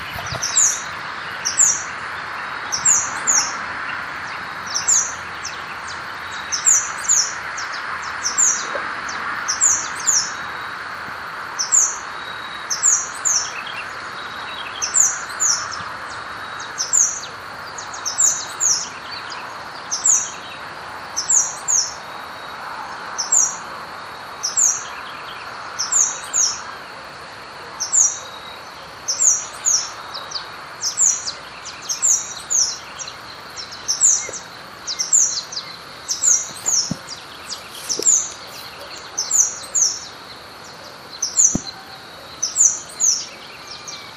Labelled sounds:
Chestnut-vented Conebill (Conirostrum speciosum)
- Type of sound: song
- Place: Setor Samambaia, mata seca, perto da UFG-Agronomia, Goiânia-Goiás, Brazil
- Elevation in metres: 750
- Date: 2020-05-08 6:24